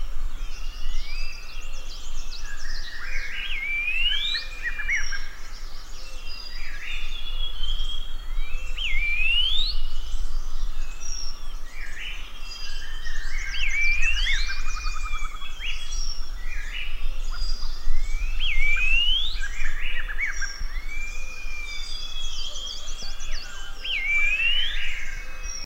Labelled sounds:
Blue-winged Laughingthrush (Trochalopteron squamatum)
- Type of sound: call